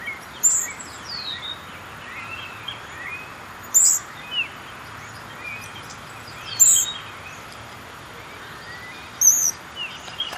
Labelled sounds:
Variegated Flycatcher (Empidonomus varius)
- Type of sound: call, song
- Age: juvenile
- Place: Setor Samambaia, mata seca, perto da UFG-Agronomia, Goiânia-Goiás, Brazil
- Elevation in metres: 750
- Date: 2020-11-23 7:01